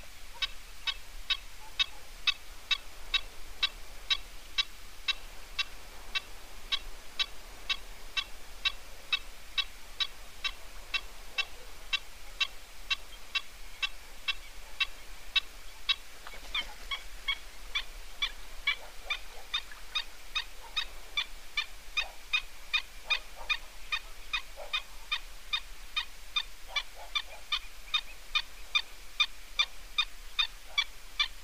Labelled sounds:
Black-winged Stilt (Himantopus himantopus)
- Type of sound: call